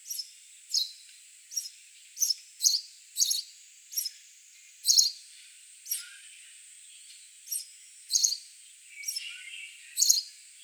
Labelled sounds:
Eurasian Tree Sparrow (Passer montanus)
- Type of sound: call